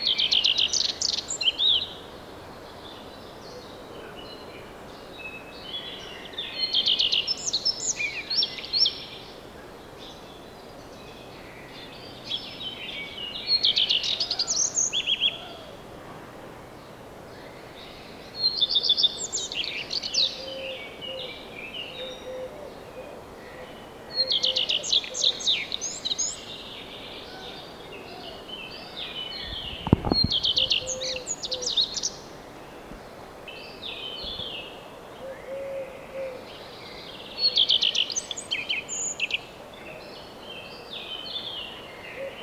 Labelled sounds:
Common Redstart (Phoenicurus phoenicurus)
- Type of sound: song